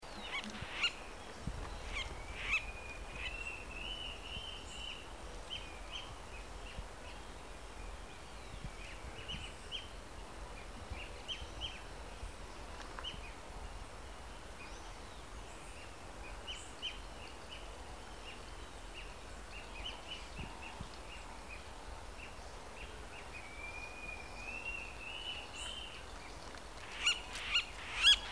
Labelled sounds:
Yellow-fronted Woodpecker (Melanerpes flavifrons)
- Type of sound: alarm call, drumming
- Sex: female, male
- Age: adult
- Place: Sertão do Cantagalo, Angra dos Reis, RJ, Brazil
- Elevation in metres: 130
- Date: 2021-07-16 12:19